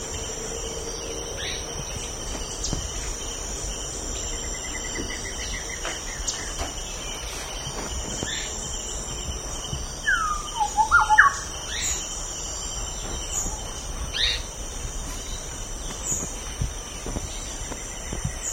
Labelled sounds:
Black-bellied Wren (Pheugopedius fasciatoventris)
- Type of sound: song